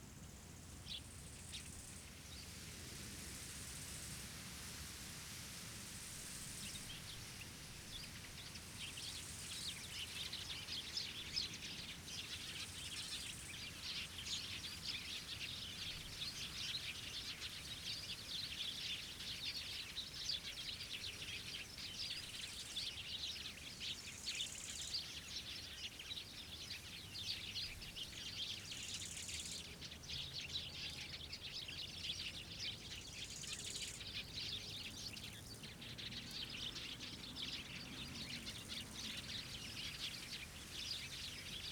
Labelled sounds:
Eurasian Tree Sparrow (Passer montanus)
- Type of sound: call